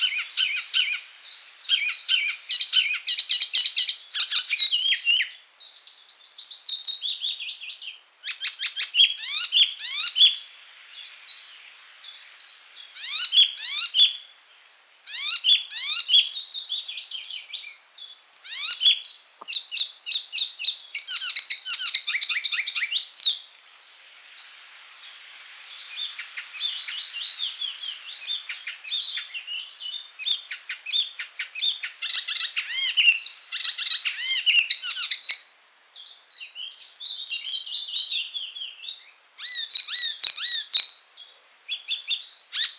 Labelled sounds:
Icterine Warbler (Hippolais icterina)